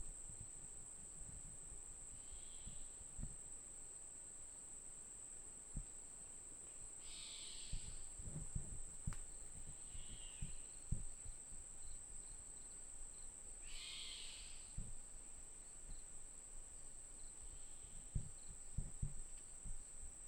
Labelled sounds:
Sao Tome Oriole (Oriolus crassirostris)
- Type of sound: call
- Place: Monte Carmo, Sao Tome
- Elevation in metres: 130
- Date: 2013-04-28 09:30
- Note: Sao Tome Oriole has a repertoire of about 4 sounds. This harsh scold is one of them. This species typically occupies upper canopy, however, I have photo of bird at a streambed, presumably to drink.This individual called from canopy of primary forest